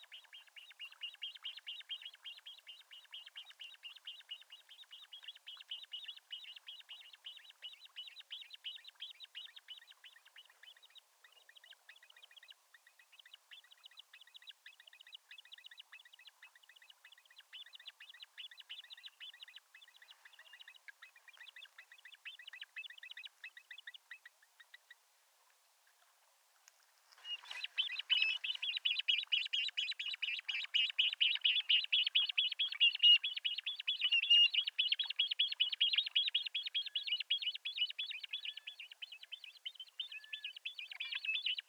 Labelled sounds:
Western Grebe (Aechmophorus occidentalis)